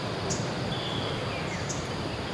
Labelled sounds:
Arctic Warbler (Phylloscopus borealis)
- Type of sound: call
- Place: Bogor Botanical Gardens, Bogor, West Java, Indonesia
- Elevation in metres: 280
- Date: 2015-03-18 08:00
- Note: Shortened interval between calls